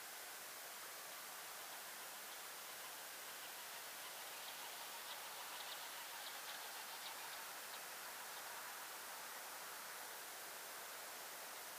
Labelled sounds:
Northern Shoveler (Spatula clypeata)
- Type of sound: flight call, nocturnal flight call
- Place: Rochefort, Charente-Maritime, Nouvelle-Aquitaine, France
- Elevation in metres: 10
- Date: 2023-03-05 22:20